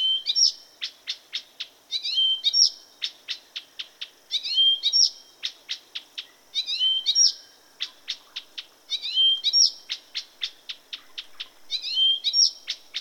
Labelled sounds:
Blyth's Reed Warbler (Acrocephalus dumetorum)